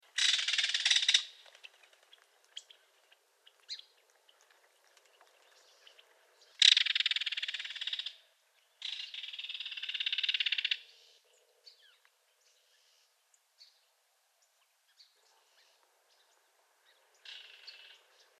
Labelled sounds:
Belted Kingfisher (Megaceryle alcyon)
- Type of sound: call
- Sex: male
- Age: adult
- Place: San Bernardino National Wildlife Refuge, Cochise County, Arizona, United States
- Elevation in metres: 1100
- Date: 2019-10-22 07:46
- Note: male in flight